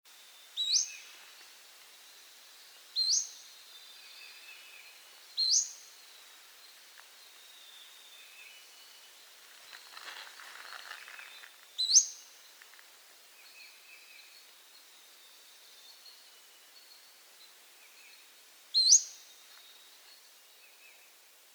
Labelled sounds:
Pacific-slope Flycatcher (Empidonax difficilis)
- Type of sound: male position note
- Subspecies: cineritius
- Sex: male
- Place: La Corona Arriba, Sierra San Pedro Martir, Baja California, Mexico
- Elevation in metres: 2300
- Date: 2001-06-15 05:30
- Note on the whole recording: territory No 1, 5th recording; a couple of little interaction type calls, e.g., after 2:47